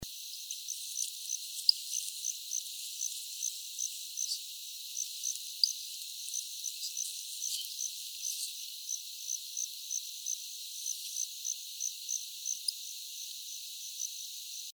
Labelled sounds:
Sickle-winged Nightjar (Eleothreptus anomalus)
- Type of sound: flight call
- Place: Estancia Virocay, Virasoro, Corrientes, Argentina
- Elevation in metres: 120
- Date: 2014-09-21 20:00